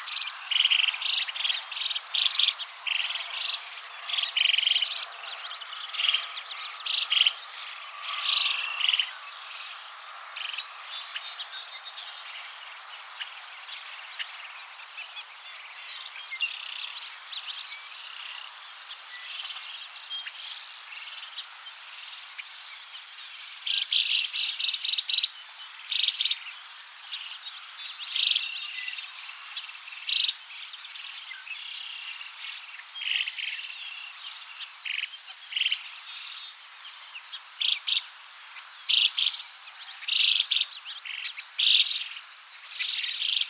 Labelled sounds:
Yellow-headed Blackbird (Xanthocephalus xanthocephalus)
- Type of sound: call